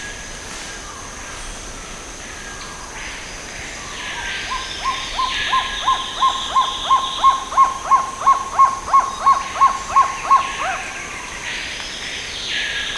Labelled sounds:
Black-tailed Trogon (Trogon melanurus)
- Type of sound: song
- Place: Iwokrama River Lodge, Guyana
- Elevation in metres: 70
- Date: 2016-06-22 09:00